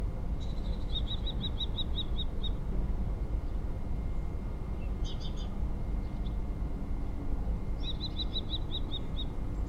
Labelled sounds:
Common Kestrel (Falco tinnunculus)
- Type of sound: call
- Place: Arrondissement d'Orléans (near Chécy), Loiret, Centre-Val de Loire, France
- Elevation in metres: 110
- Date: 2023-08-08 08:30